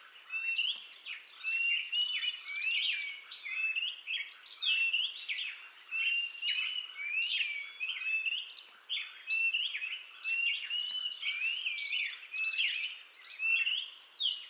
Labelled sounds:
Greater Pewee (Contopus pertinax)
- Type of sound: dawn song